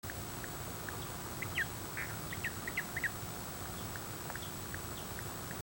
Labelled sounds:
Many-colored Rush Tyrant (Tachuris rubrigastra)
- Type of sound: song
- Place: Praia do Junquinho - Pelotas, Rio Grande do Sul, Brazil
- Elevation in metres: 0
- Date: 2008-08-09 10:50